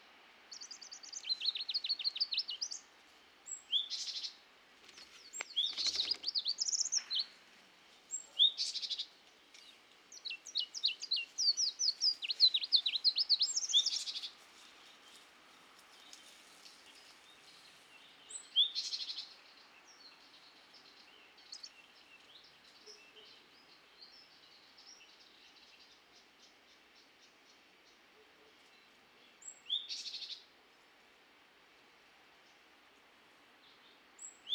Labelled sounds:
Pallas's Leaf Warbler (Phylloscopus proregulus)
- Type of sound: song
- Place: Arrondissement de Montpellier (near Sète), Hérault, Occitanie, France
- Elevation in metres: 50
- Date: 2023-04-22 08:00